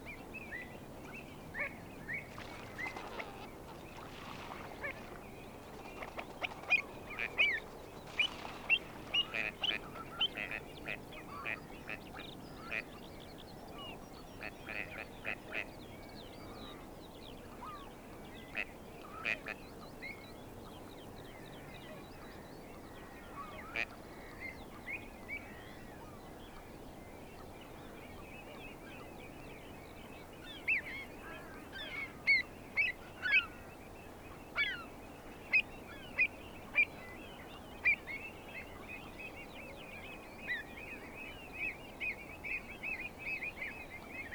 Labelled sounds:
Gadwall (Mareca strepera)
- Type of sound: call